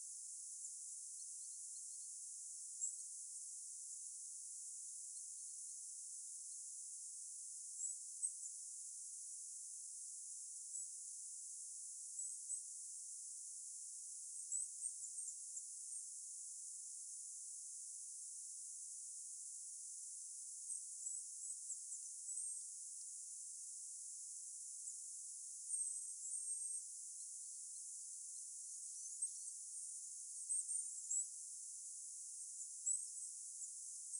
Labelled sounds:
Eurasian Treecreeper (Certhia familiaris)
- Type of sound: call